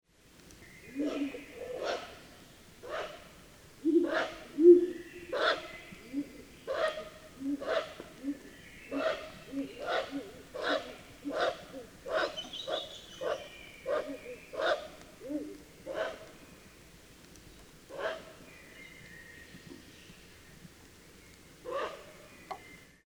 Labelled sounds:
Ural Owl (Strix uralensis)
- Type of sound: song
- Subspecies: macroura
- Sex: female, male
- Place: Gmina Bircza (near Bircza), przemyski, Województwo podkarpackie, Poland
- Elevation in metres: 280
- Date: 2017-03-09 17:50